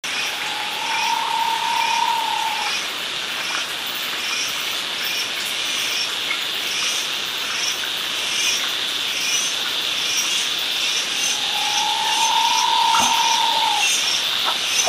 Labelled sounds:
White-breasted Tapaculo (Eleoscytalopus indigoticus)
- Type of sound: song
- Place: Florianópolis, Pousada sitio dos tucanos, Santa Catarina, Brazil
- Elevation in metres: 20
- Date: 2018-04-12 11:53